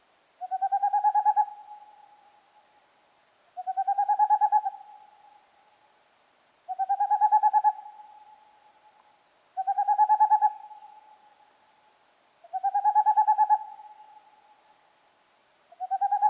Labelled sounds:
Boreal Owl (Aegolius funereus)
- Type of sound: song
- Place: Stolowe Mts. NP, Kudowa-Zdrój, kłodzki, Województwo dolnośląskie, Poland
- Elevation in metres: 750
- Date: 2019-06-05 23:00